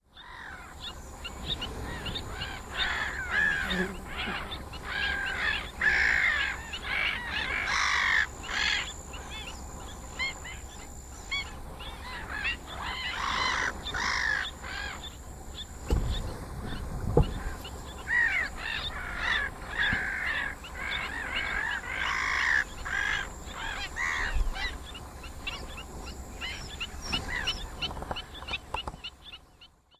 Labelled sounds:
Black-headed Gull (Chroicocephalus ridibundus)
- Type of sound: call
- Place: Rice fields near Madrigalejo, Cáceres, Extremadura, Spain
- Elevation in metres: 300
- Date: 2009-06-12 10:00